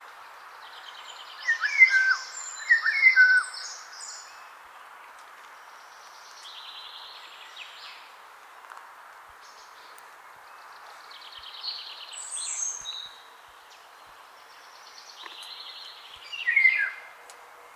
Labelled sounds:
Eurasian Golden Oriole (Oriolus oriolus)
- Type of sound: call, song
- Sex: female, male
- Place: Möhlin AG, Switzerland
- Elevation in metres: 293
- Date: 2010-06-14 07:30
- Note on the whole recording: male and female move together through canopy, he sings, she calls